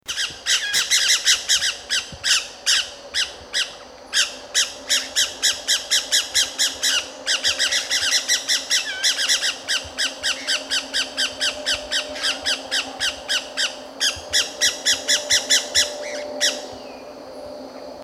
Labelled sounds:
Pearly Parakeet (Pyrrhura lepida)
- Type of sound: call
- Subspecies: anerythra
- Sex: female, male
- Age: adult
- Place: Marabá, Pará, Brazil
- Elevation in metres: 170
- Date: 2020-10-18 07:00